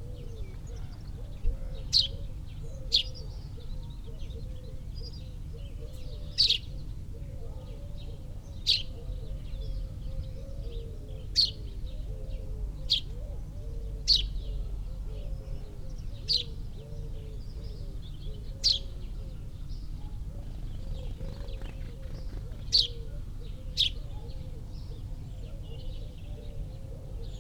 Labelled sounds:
Eurasian Tree Sparrow (Passer montanus)
- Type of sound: call